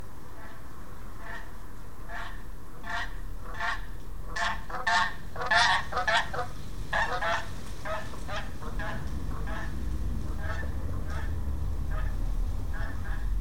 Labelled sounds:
Canada Goose (Branta canadensis)
- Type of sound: flight call, nocturnal flight call
- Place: Great Britain (near Hunmanby), North Yorkshire, England, United Kingdom
- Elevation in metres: 60
- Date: 2022-03-01 21:00
- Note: Presumed hybrid Canada x Greylag